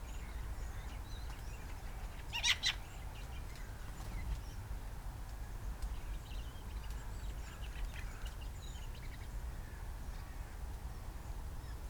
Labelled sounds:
Fieldfare (Turdus pilaris)
- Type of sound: call
- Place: Ryedale District (near West Lutton), North Yorkshire, England, United Kingdom
- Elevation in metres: 100
- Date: 2016-12-09 07:41
- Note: Fieldfare call ... not filtered ... open lavalier mics clipped to bush ... background noise ... time edited